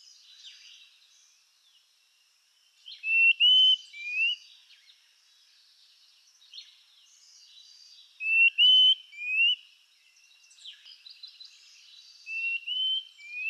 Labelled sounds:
Greater Pewee (Contopus pertinax)